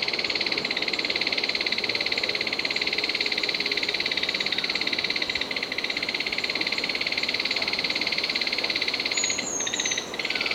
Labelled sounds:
Pale-browed Treehunter (Cichlocolaptes leucophrus)
- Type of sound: song